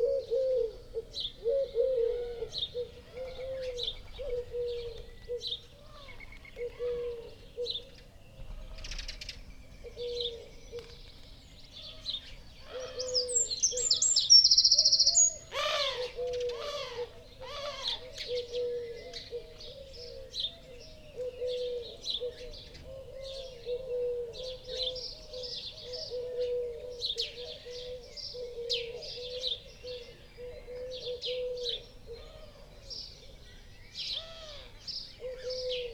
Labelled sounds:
Eurasian Collared Dove (Streptopelia decaocto)